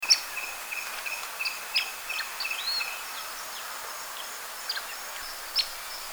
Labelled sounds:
Little Bee-eater (Merops pusillus)
- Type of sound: call
- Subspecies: meridionalis
- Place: Dzalanyama Forest Reserve, southern access road, Central Region, Malawi
- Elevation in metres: 1200
- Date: 2015-11-26 10:54